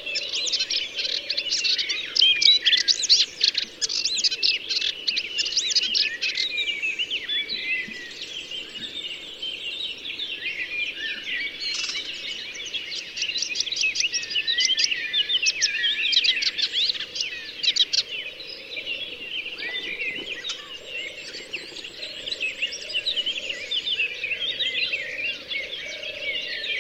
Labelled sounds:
Melodious Warbler (Hippolais polyglotta)
- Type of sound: song